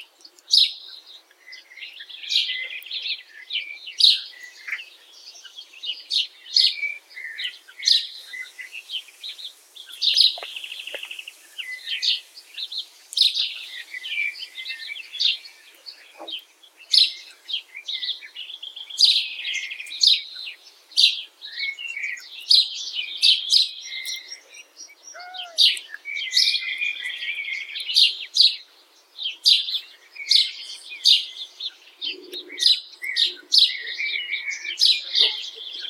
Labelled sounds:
House Sparrow (Passer domesticus)
- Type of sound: call